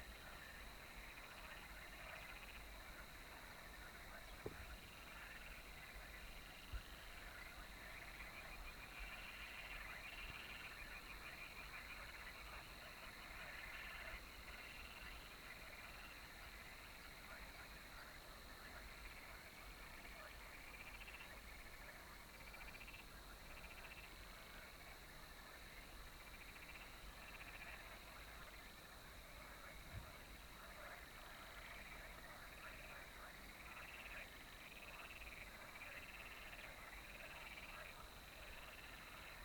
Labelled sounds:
Baillon's Crake (Zapornia pusilla)
- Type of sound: song